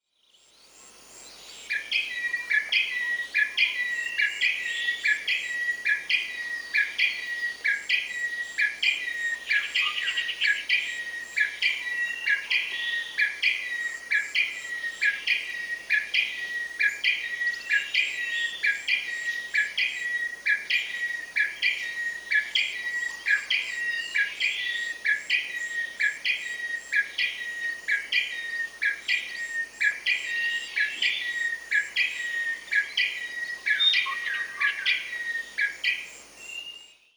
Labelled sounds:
Rufous-tailed Tailorbird (Orthotomus sericeus)
- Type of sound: song
- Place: Belian Camp, Maliau Basin, Sabah, Malaysia
- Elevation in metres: 220
- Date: 2015-07-29 08:00